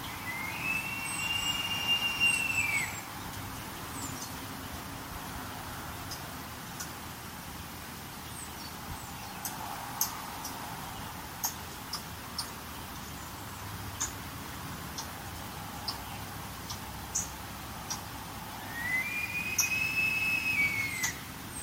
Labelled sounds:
European Honey Buzzard (Pernis apivorus)
- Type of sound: call